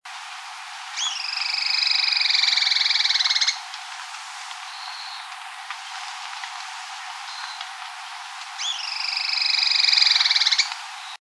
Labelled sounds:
White-throated Spadebill (Platyrinchus mystaceus)
- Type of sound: song
- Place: Trail to Hotel do Ype, Itatiaia NP, Rio de Janeiro state, Brazil
- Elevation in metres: 1100
- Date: 1999-10-13 00:00